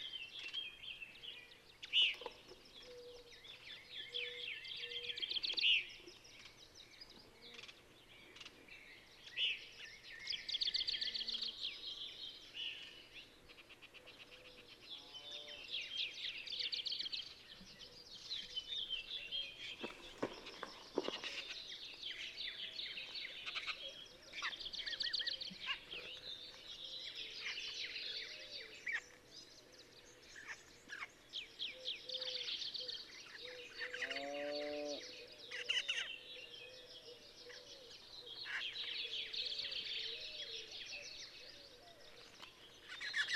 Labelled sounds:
Bullock's Oriole (Icterus bullockii)
- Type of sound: call